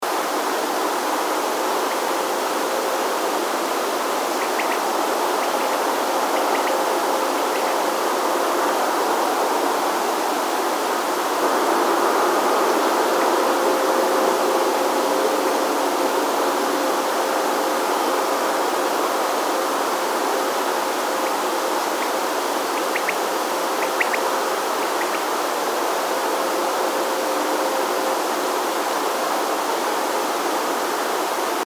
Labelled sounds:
Common Quail (Coturnix coturnix)
- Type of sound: nocturnal flight call
- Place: Great Britain (near Hexham), Northumberland, England, United Kingdom
- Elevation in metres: 150
- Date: 2021-05-14 03:30
- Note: Nocmig recording from garden. Telinga stereo mk2 / parabola / zoom f4. 500 Hz hpf. Normalise to -6 db. "wet my lips" call